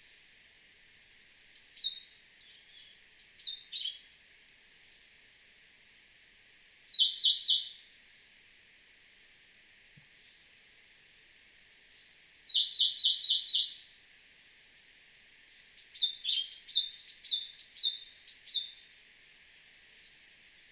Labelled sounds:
Claudia's Leaf Warbler (Phylloscopus claudiae)
- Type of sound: song